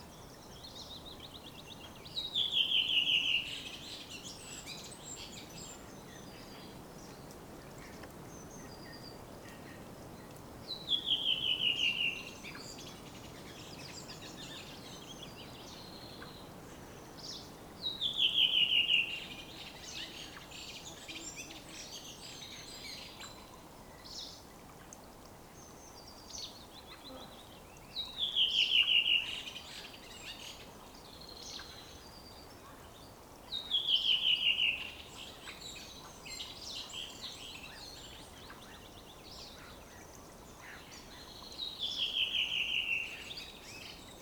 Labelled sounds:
Redwing (Turdus iliacus)
- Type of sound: song